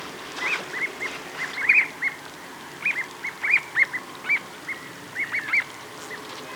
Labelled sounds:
Common Ringed Plover (Charadrius hiaticula)
- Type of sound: call, flight call, short calls
- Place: Dragey-Ronthon, Manche, Normandy, France
- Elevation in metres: 10
- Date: 2019-08-24 22:00